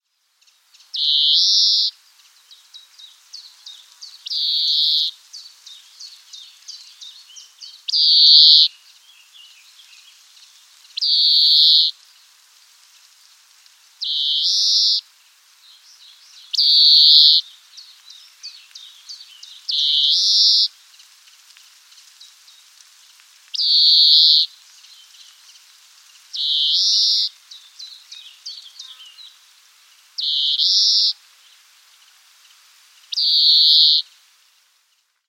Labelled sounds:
European Greenfinch (Chloris chloris)
- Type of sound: song
- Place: Staupshaugen, Levanger, Nord-Trøndelag, Norway
- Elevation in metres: 20
- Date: 2018-05-27 09:30